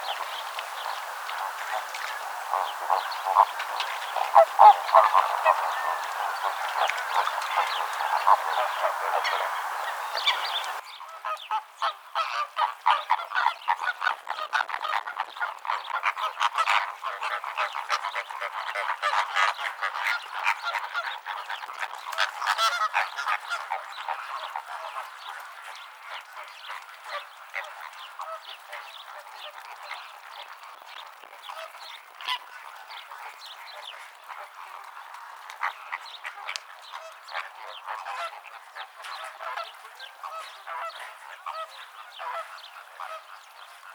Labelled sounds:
Greater Flamingo (Phoenicopterus roseus)